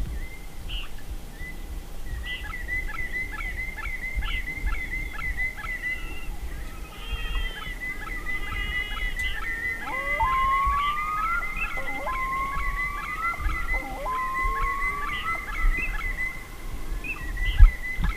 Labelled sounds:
Common Greenshank (Tringa nebularia)
- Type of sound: song